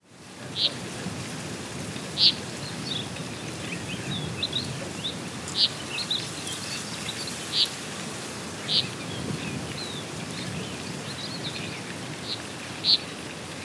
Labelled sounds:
Corn Bunting (Emberiza calandra)
- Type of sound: call
- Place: Tanoeiro, Castro Marim, Faro, Portugal
- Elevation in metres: 80
- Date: 2020-06-02 17:10